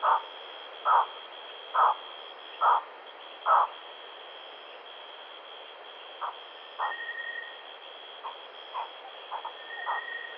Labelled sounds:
Cebu Hawk-Owl (Ninox rumseyi)
- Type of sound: call